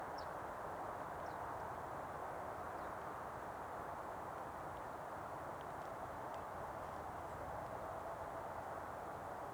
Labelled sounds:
Yellowhammer (Emberiza citrinella)
- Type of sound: flight call
- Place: Kovalovice, Brno-Country District, South Moravian Region, Czech Republic
- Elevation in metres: 320
- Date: 2021-10-18 09:36